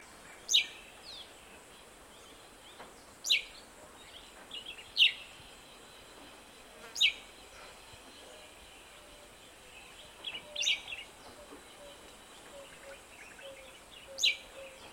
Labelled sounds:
Northern Grey-headed Sparrow (Passer griseus)
- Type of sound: call
- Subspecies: griseus
- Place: Cosrou, Dabou, Lagunes, Ivory Coast
- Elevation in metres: 80
- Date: 2016-02-21 09:00